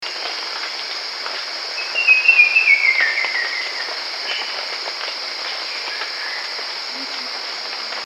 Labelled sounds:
Black-sided Robin (Poecilodryas hypoleuca)
- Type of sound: song
- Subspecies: steini
- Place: North Salawati, Raja Ampat, West Papua, Indonesia
- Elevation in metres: 60
- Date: 2013-08-02 08:10
- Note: At the time, I was not 100% sure that the robin made this song, but compare to XC140926. Same bird as XC163437